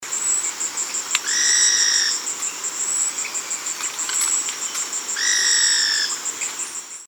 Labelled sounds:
Double-banded Pygmy Tyrant (Lophotriccus vitiosus)
- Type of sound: song
- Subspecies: guianensis
- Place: Serra do Navio, AP, Brazil
- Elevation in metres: 125
- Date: 2000-11-30 09:25
- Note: Beside small stream in terra firme forest